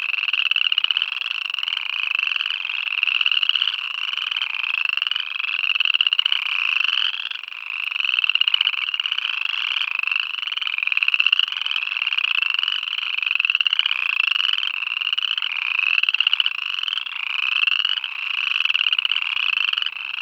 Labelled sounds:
Upland Chorus Frog (Pseudacris feriarum)
- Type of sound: advertisement call
- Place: George Washington NF, Indian Grave Ridge, Area, Page County, Virginia, United States
- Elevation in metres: 260
- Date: 2024-03-14 10:23